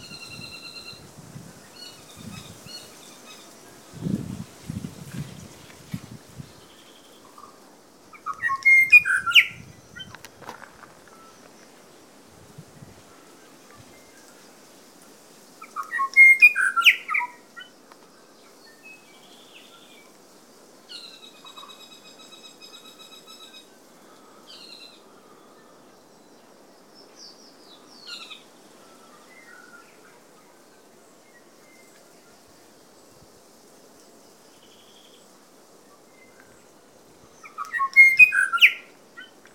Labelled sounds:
New Zealand Bellbird (Anthornis melanura)
- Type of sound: song